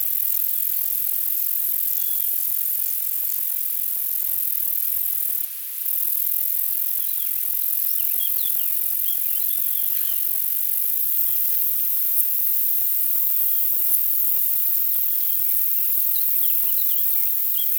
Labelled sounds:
Large Saw-tailed Bush-cricket (Polysarcus denticauda)
- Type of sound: calling song
- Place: Arrondissement de Briançon (near Abriès-Ristolas), Hautes-Alpes, Provence-Alpes-Côte d'Azur, France
- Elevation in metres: 1800
- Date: 2022-07-16 12:00